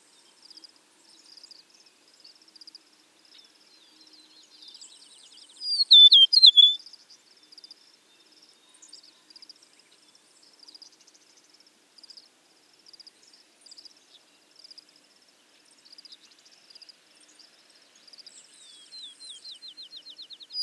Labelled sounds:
Eastern Meadowlark (Sturnella magna)
- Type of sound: song